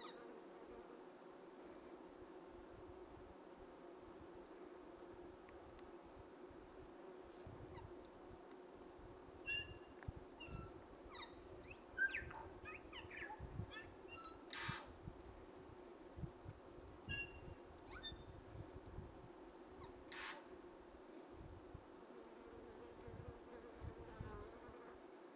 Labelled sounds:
New Zealand Bellbird (Anthornis melanura)
- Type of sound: duet